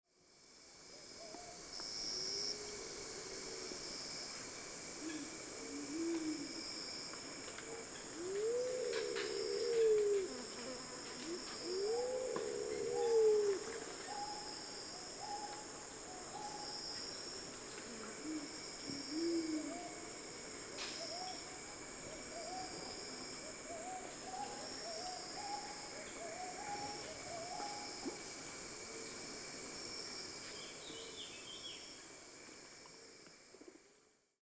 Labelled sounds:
Cinnamon-bellied Imperial Pigeon (Ducula basilica)
- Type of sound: song
- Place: Lolobata National Park, Binagara Halmahera, Indonesia
- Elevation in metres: 190
- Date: 2015-01-05 16:35